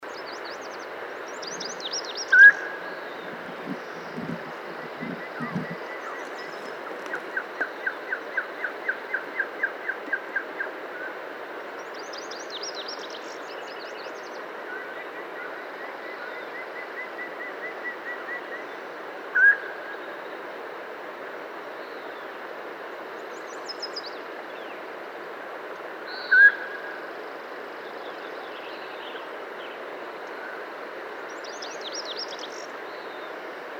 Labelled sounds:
Mountain Quail (Oreortyx pictus)
- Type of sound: call, song
- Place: Granite Springs Rd, meadow below road, El Dorado County, California, United States
- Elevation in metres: 1700
- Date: 2019-06-24 06:31
- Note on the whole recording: song from distant male and closer series of 'keek' calls